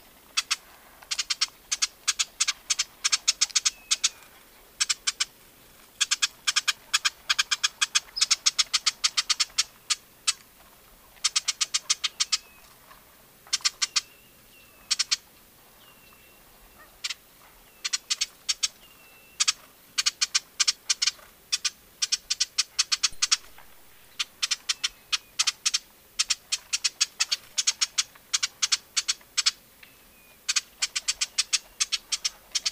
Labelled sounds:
Ruby-crowned Kinglet (Corthylio calendula)
- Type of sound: call